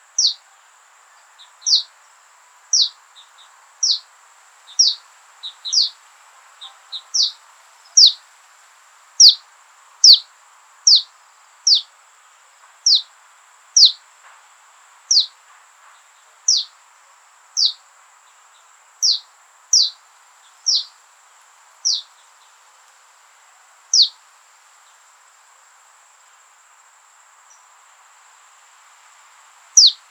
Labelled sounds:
Tawny-flanked Prinia (Prinia subflava)
- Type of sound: call
- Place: Research Flats on campus, University of Dar es salaam, Tanzania
- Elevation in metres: 100
- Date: 2018-10-27 15:34
- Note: Volume increase, high pass filter and noise reduction applied using Audacity